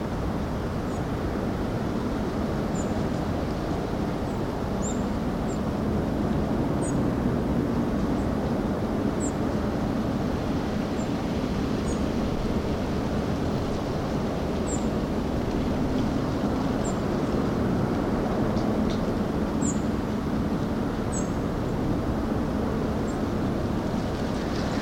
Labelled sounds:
European Robin (Erithacus rubecula)
- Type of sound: nocturnal flight call
- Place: Mouroux, Seine-et-Marne, Île-de-France, France
- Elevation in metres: 140
- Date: 2022-10-19 04:00